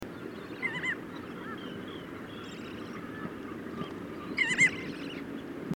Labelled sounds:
Crab-plover (Dromas ardeola)
- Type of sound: call
- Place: Barr al Hikman: Shannah area, Oman
- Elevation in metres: 0
- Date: 2010-02-05 17:30
- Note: What a bird, fantastic. Alas the best I have due to distance and wind